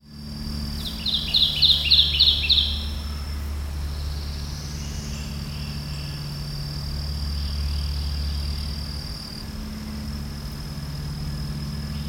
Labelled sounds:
Kentucky Warbler (Geothlypis formosa)
- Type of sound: song
- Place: Mary Ann Brown Preserve, West Feliciana Parish, Louisiana, United States
- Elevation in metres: 60
- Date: 2018-04-28 12:30